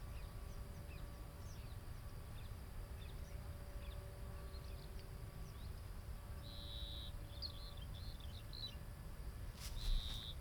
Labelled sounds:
Ashy-crowned Sparrow-Lark (Eremopterix griseus)